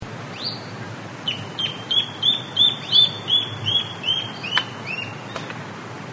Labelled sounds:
Olivaceous Woodcreeper (Sittasomus griseicapillus)
- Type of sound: song
- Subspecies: viridis
- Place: General location in Beni department, Beni, Bolivia
- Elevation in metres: 125
- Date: 1998-06-19 11:31